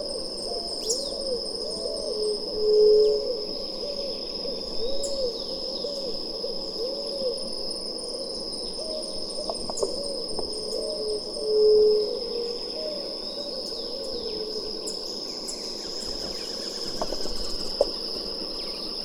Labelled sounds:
White-tipped Dove (Leptotila verreauxi)
- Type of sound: song